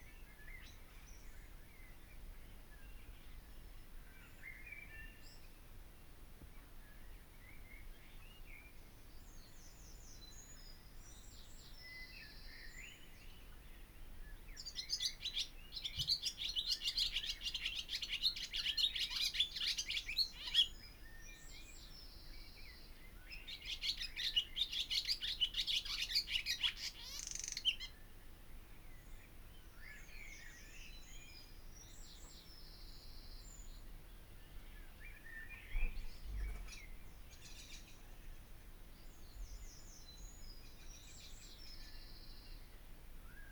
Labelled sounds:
Barn Swallow (Hirundo rustica)
- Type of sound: song